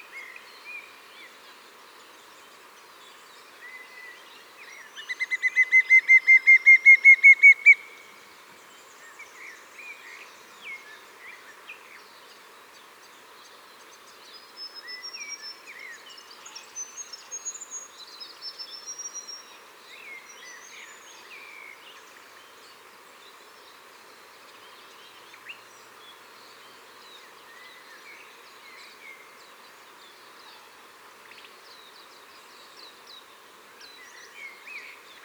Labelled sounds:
Pallid Cuckoo (Cacomantis pallidus)
- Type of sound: song